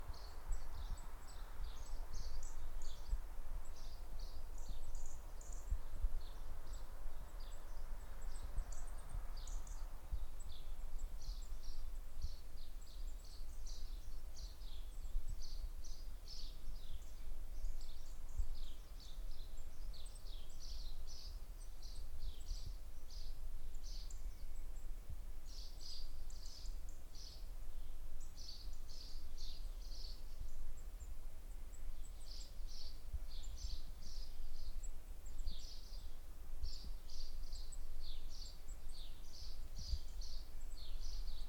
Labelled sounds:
Goldcrest (Regulus regulus)
- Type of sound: song
- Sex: male
- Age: adult
- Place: Arrondissement de Quimper (near Scaër), Finistère, Bretagne, France
- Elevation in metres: 200
- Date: 2023-03-05 11:16